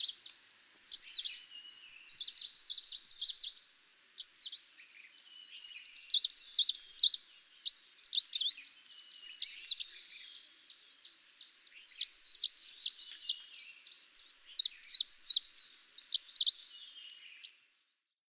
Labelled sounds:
Blyth's Leaf Warbler (Phylloscopus reguloides)